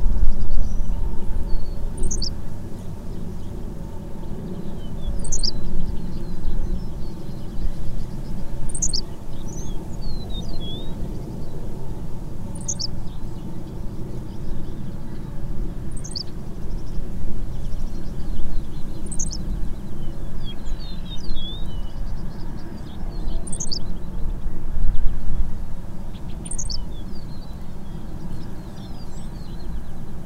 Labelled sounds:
Henslow's Sparrow (Centronyx henslowii)
- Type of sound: song